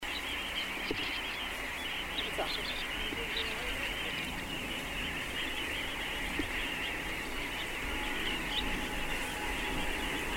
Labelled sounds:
Dunlin (Calidris alpina)
- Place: Cape Nanhui, China
- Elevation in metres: 0
- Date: 2021-11-21 12:30